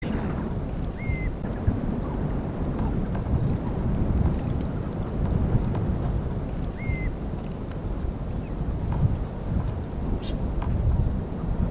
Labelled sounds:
Grey Plover (Pluvialis squatarola)
- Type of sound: call
- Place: Sibirtsevo, Chernigovskiy rayon, Primorskiy kray, Russian Federation
- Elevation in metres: 70
- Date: 2015-05-04 03:30